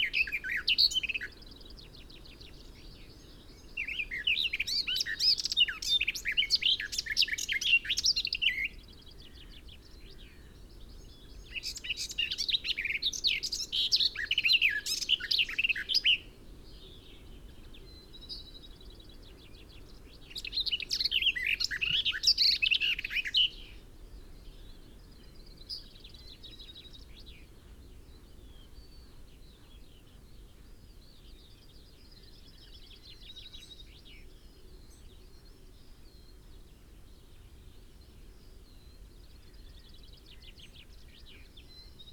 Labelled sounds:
Garden Warbler (Sylvia borin)
- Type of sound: song